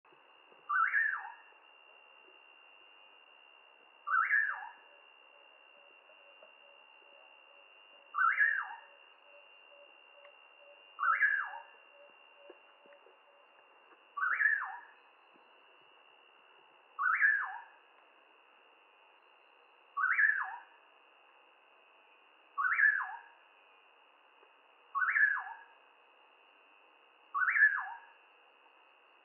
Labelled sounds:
Pauraque (Nyctidromus albicollis)
- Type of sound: song
- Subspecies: albicollis
- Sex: male
- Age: adult
- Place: Chalalán Lodge, Parque Nacional Madidi, La Paz, Bolivia
- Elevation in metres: 360
- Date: 2023-11-01 04:58
- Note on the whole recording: not seen; N. a. albicollis per Holyoak Nightjars and their allies (Oxford)